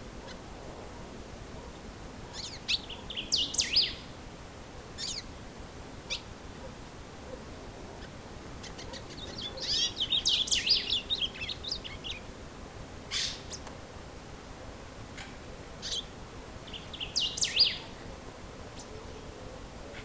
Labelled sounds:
Golden-billed Saltator (Saltator aurantiirostris)
- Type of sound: song